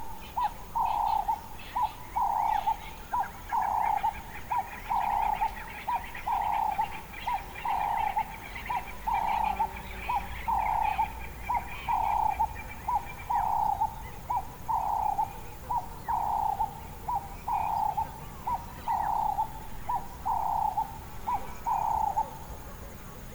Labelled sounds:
Ring-necked Dove (Streptopelia capicola)
- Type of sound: call